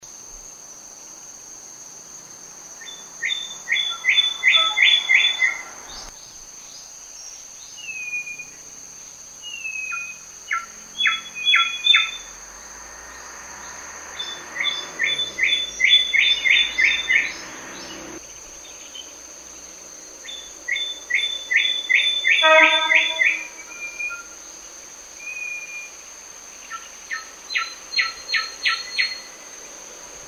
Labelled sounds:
Rusty-breasted Whistler (Pachycephala fulvotincta)
- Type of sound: song
- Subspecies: fulviventris
- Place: Sumba - forest patch km 51, Indonesia
- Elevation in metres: 650
- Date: 2015-06-15 08:30